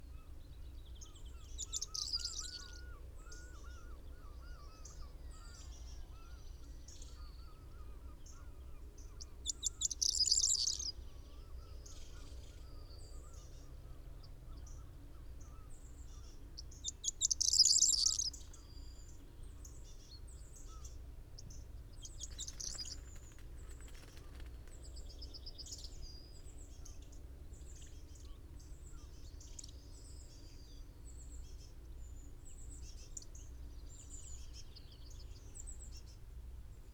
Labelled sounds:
Corn Bunting (Emberiza calandra)
- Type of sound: song
- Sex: male
- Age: adult
- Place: Ryedale District (near Helperthorpe), North Yorkshire, England, United Kingdom
- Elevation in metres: 80
- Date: 2021-03-04 08:24